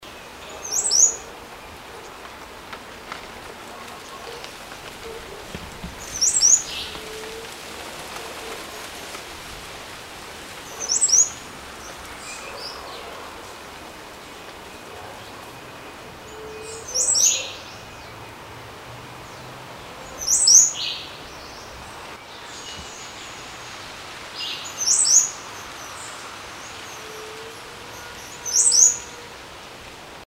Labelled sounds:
Cabanis's Wren (Cantorchilus modestus)
- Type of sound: call
- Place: Hotel Bougainvillea, San Jose, Costa Rica
- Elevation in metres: 1200
- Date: 2012-06-28
- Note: Common around the hotel grounds